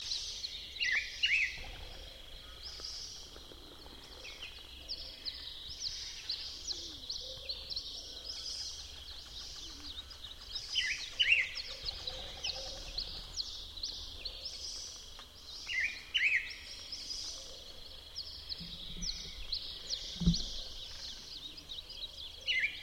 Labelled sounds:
Yellow Grosbeak (Pheucticus chrysopeplus)
- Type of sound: song
- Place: San Pedro La Junta, Puebla, Mexico
- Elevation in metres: 1100
- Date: 2016-07-15 09:30